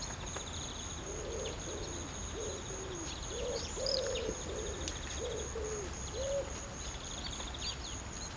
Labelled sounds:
Common Wood Pigeon (Columba palumbus)
- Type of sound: song
- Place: Mata Nacional das Dunas de Vila Real de Santo António (near Vila Real de Santo António), Vila Real de Santo António, Faro, Portugal
- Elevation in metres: 0
- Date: 2019-06-28 11:14